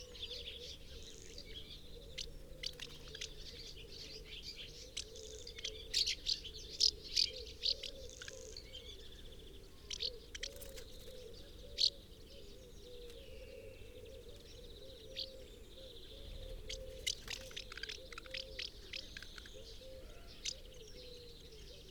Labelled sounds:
Common House Martin (Delichon urbicum)
- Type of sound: call, flight call
- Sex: female, male
- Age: juvenile
- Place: Ryedale District (near Helperthorpe), North Yorkshire, England, United Kingdom
- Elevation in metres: 80
- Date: 2014-07-30 05:54
- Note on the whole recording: House martin calls ... not filtered ... parabolic ... recorded close to nest